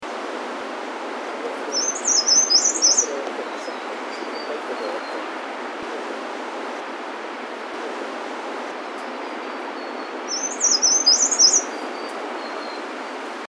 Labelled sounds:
Kloss's Leaf Warbler (Phylloscopus ogilviegranti)
- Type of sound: song
- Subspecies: disturbans
- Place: location in Changqing nature reserve, Shaanxi, China
- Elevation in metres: 2000
- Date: 2012-06-23 11:00
- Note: Although seen, identification was based on the sound. Separation of this species from Claudia's Leaf Warbler is often exceedingly difficult in the field. Compare this recording with XC20239 (also disturbans) which has a very similar sonogram. Sonograms of the nominate subspecies from Vietnam from those recordings uploaded here to date don't appear too similar with the exception of XC27686 and XC26527